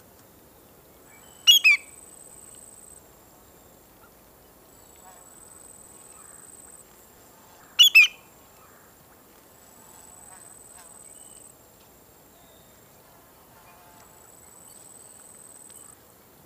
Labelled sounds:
Greater Yellowlegs (Tringa melanoleuca)
- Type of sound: call